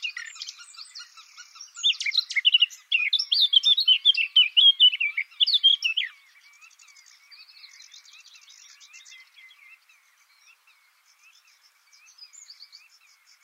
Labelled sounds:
Eurasian Blackcap (Sylvia atricapilla)
- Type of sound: song